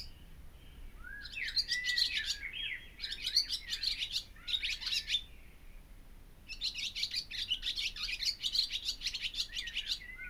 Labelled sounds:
Barn Swallow (Hirundo rustica)
- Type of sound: song